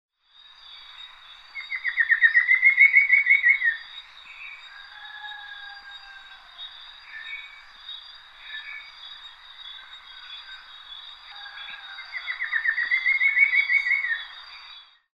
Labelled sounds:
Rusty-breasted Antpitta (Grallaricula ferrugineipectus)
- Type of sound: song
- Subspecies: ferrugineipectus
- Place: Turgua area, Aragua, Venezuela
- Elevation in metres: 800
- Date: 1997-07-19 09:00
- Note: ID certainty 100%. (Archiv. tape 61 side A track 40 seq. A)